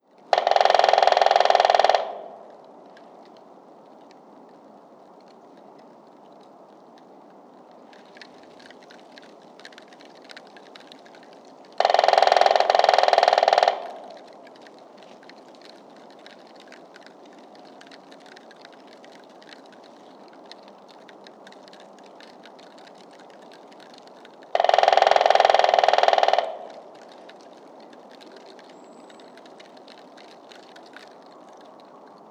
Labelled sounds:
Grey-headed Woodpecker (Picus canus)
- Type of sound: drumming
- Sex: male
- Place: Baggböle, Umeå, Västerbottens län, Sweden
- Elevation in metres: 10
- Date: 2022-04-04 15:00